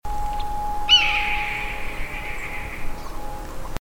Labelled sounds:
Red-tailed Hawk (Buteo jamaicensis)
- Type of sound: call
- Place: Rocky Point Bird Observatory, Metchosin, Vancouver Island, BC, Canada
- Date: 2012-07-24 08:00